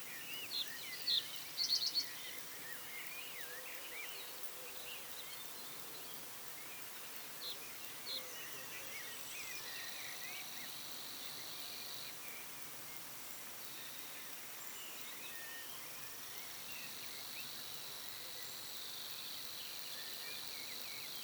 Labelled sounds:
Savi's Warbler (Locustella luscinioides)